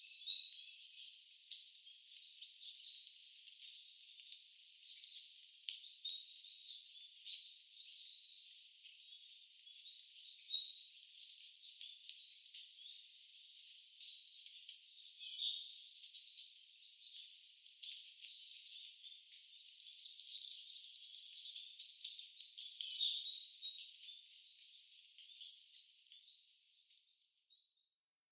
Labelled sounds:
Three-striped Warbler (Basileuterus tristriatus)
- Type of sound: song